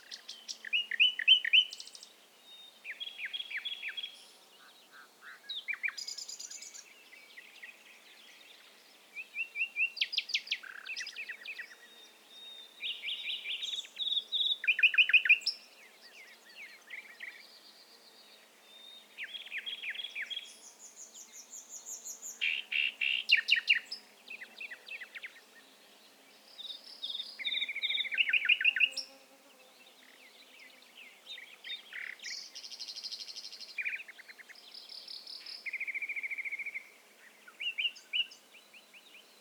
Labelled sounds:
Common Nightingale (Luscinia megarhynchos)
- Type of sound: song